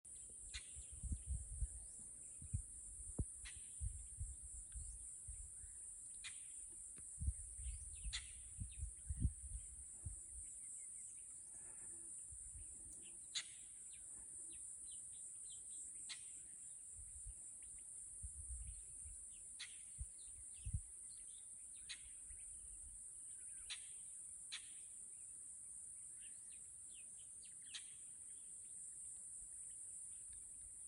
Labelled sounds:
Oriental Dollarbird (Eurystomus orientalis)
- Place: Kirirom National Park (near Traeng Trayueng), Phnom Sruoch, Kampong Speu Province, Cambodia
- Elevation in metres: 685
- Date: 2022-01-30 15:00